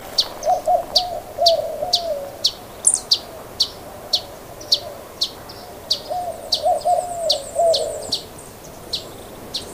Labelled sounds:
Mangrove Warbler (Setophaga petechia)
- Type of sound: call
- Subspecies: eoa
- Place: Port Royal, St. Andrew, Jamaica
- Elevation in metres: 5
- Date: 2010-04-11 06:20